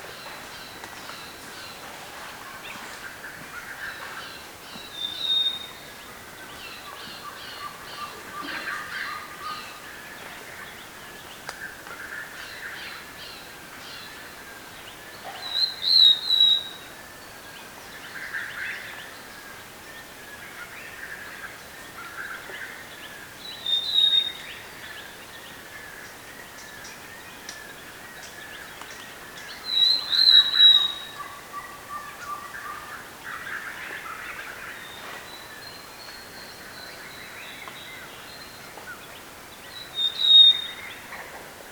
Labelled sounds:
Swynnerton's Robin (Swynnertonia swynnertoni)
- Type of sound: song